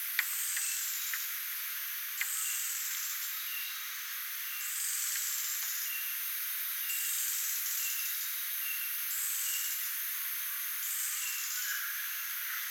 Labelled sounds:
Swynnerton's Robin (Swynnertonia swynnertoni)
- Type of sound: alarm call
- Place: Vikongwa camp and general area, Ndundulu, Udzungwa Mts, Tanzania
- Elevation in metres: 1365
- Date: 2018-11-02 10:58